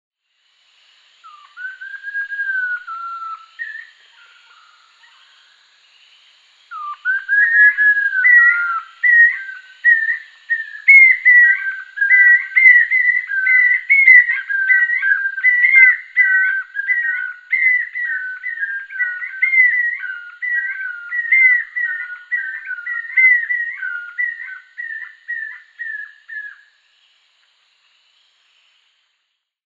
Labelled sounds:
Black-throated Wren-Babbler (Turdinus atrigularis)
- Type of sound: song
- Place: Kawag Danum, Sabah, Borneo, Malaysia
- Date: 2017-02-14 17:30
- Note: Song and duet